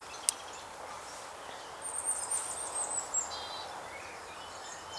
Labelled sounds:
Willow Tit (Poecile montanus)
- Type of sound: call
- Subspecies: kleinschmidti
- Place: Cottam Brickworks, Ingol, Preston, Fylde, Lancashire, England, United Kingdom
- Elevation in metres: 20
- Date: 2011-03-13 16:30
- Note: Recorded using a Sony HDR-CX105 camcorder. Edited using Audacity; normalised and high pass filter